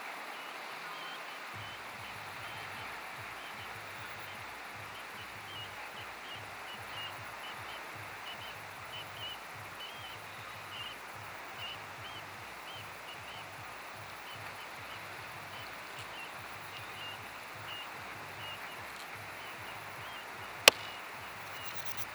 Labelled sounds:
Dunlin (Calidris alpina)